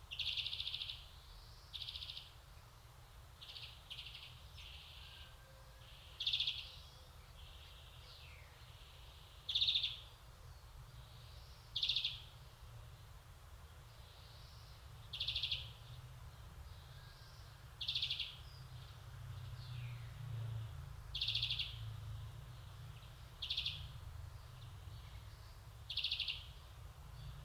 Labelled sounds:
European Greenfinch (Chloris chloris)
- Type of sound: song